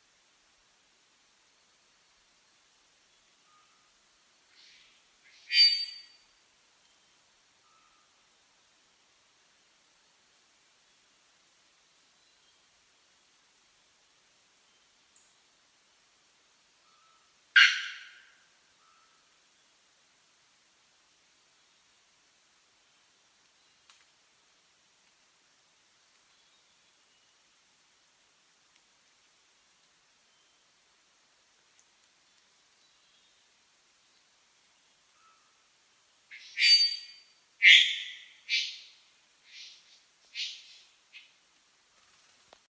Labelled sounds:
Three-wattled Bellbird (Procnias tricarunculatus)
- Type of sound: song